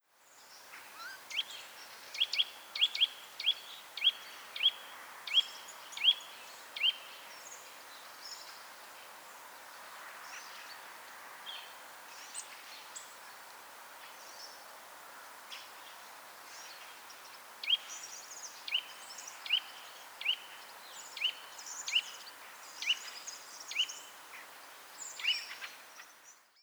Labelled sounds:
Eurasian Nuthatch (Sitta europaea)
- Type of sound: call
- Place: Tartu, Tartu City, Tartu maakond, Estonia
- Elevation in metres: 70
- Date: 2022-08-28 06:30